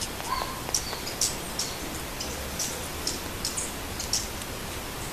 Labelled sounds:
White-throated Hummingbird (Leucochloris albicollis)
- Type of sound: call
- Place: Getúlio Vargas, Getúlio Vargas, Rio Grande do Sul, Brazil
- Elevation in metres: 700
- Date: 2014-05-10 10:18